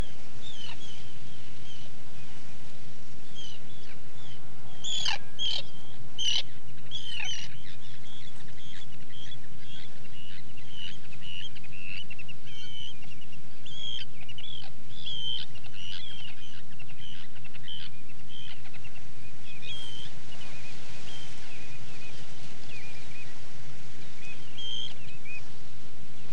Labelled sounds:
Arctic Tern (Sterna paradisaea)
- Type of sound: flight call
- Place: Carne, Wexford, County Wexford, Ireland
- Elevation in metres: 0
- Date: 2022-07-19 07:30